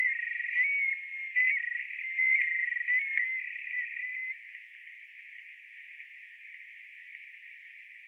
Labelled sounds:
Eurasian Stone-curlew (Burhinus oedicnemus)
- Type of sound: alarm call
- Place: Istres, Bouches-du-Rhône, Provence-Alpes-Côte d'Azur, France
- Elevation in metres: 20
- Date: 2017-02-26 16:00